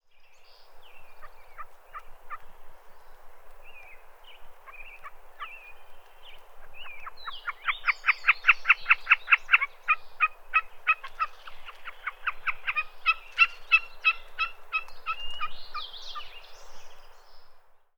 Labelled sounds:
Wilson's Snipe (Gallinago delicata)
- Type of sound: song
- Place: Pacific Creek, Grand Teton NP, Wyoming, United States
- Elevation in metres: 2077
- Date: 2008-06-08 10:14